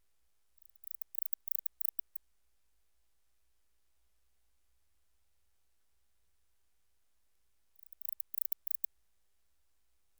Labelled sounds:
Balkan Saw Bush-cricket (Barbitistes yersini)
- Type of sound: calling song
- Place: Trieste, E of Borgo Grotta Gigante, loc1, Italy
- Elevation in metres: 270
- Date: 1995-06-17